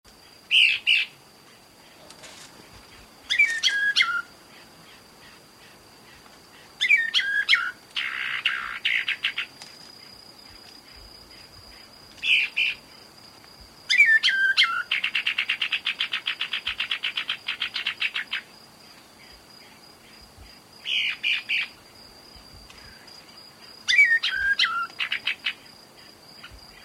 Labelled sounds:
Sooty-headed Wren (Pheugopedius spadix)
- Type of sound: song
- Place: RNA Arrierito Antioqueño, Anorí, Antioquia, Colombia
- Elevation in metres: 1700
- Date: 2007-06-07